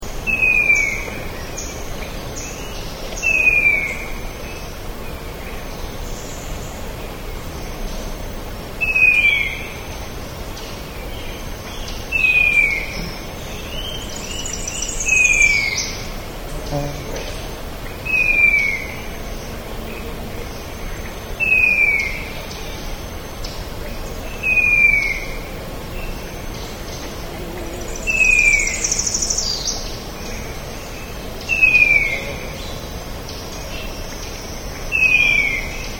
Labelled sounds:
Slaty-capped Shrike-Vireo (Vireolanius leucotis)
- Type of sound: song
- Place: Serranía Pilón, Pilón Lajas Biosphere Reserve, Beni, Bolivia
- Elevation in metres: 350
- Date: 1996-11-21 14:12
- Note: At about 900 m